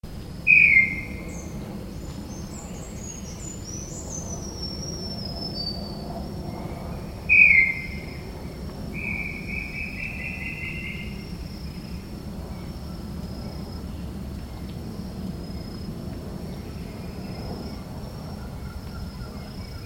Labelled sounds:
Brown Tinamou (Crypturellus obsoletus)
- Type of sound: call, song
- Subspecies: obsoletus
- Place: Serra da Cantareira State Park. São Paulo, Brazil
- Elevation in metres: 800
- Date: 2012-11-20 09:00